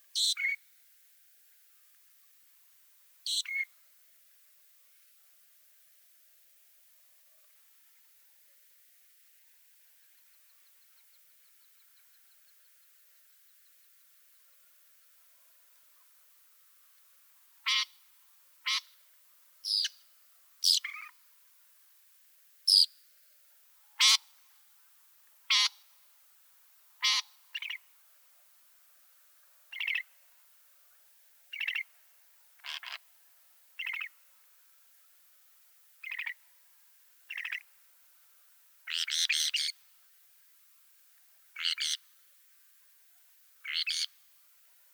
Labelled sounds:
Loggerhead Shrike (Lanius ludovicianus)
- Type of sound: song